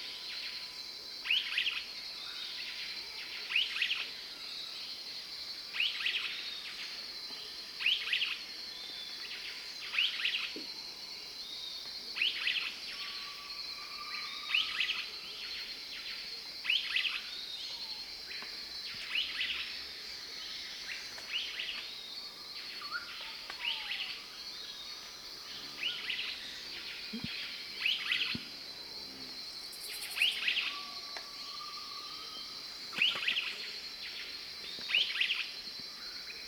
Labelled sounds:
Streaked Flycatcher (Myiodynastes maculatus)
- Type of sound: dawn song